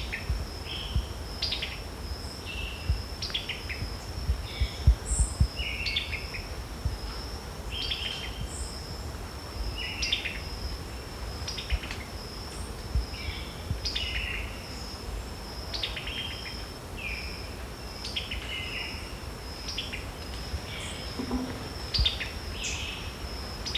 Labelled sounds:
Summer Tanager (Piranga rubra)
- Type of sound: call